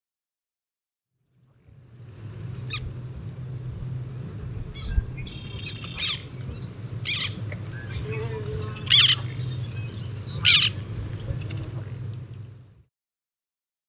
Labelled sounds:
Black Tern (Chlidonias niger)
- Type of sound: flight call
- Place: Peace River B (near Goodlow), Peace River, British Columbia, Canada
- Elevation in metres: 750
- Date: 2018-06-16 13:00